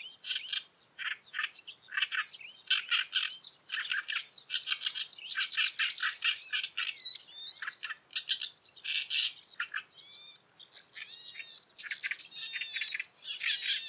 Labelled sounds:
Oriental Reed Warbler (Acrocephalus orientalis)
- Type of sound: song